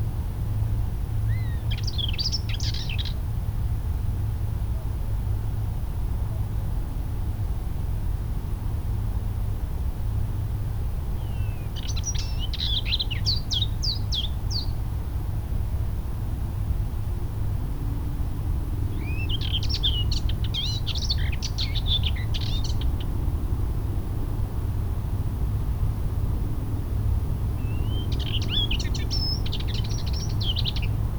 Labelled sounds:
Eastern Subalpine Warbler (Curruca cantillans)
- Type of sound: song